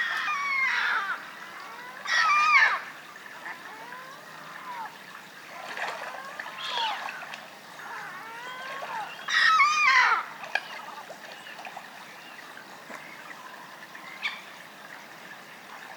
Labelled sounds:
Black-headed Gull (Chroicocephalus ridibundus)
- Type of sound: flight call